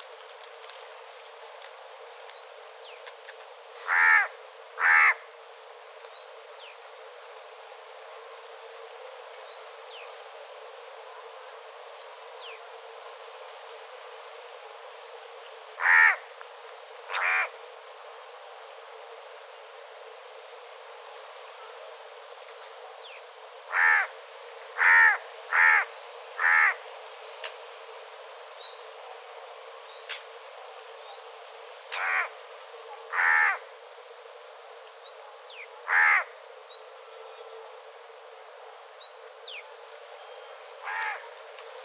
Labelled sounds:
House Crow (Corvus splendens)